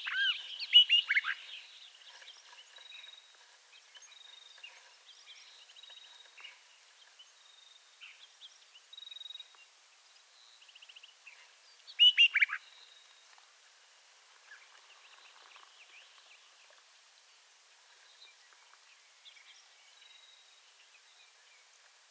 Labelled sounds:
Curve-billed Thrasher (Toxostoma curvirostre)